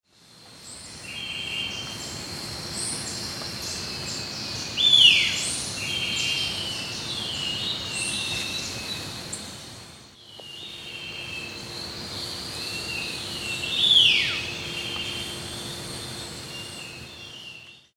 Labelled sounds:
Olive-backed Woodcreeper (Xiphorhynchus triangularis)
- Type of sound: call
- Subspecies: triangularis
- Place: Morona-Santiago: w-slope Cord. de Cutucú, Ecuador
- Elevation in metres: 1400
- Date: 2002-08-24 06:22